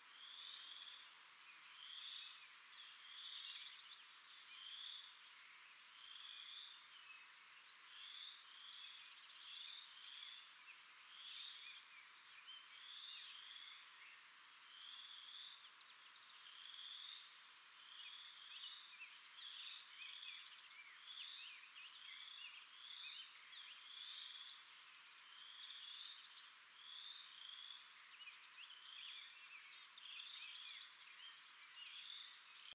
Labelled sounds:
American Yellow Warbler (Setophaga aestiva)
- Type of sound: song